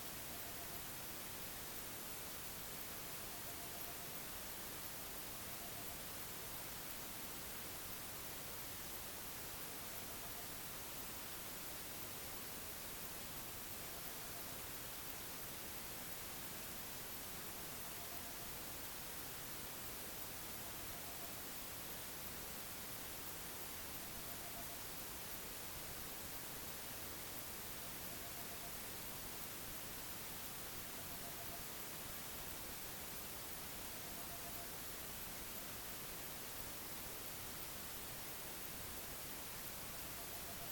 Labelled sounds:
Boreal Owl (Aegolius funereus)
- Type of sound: song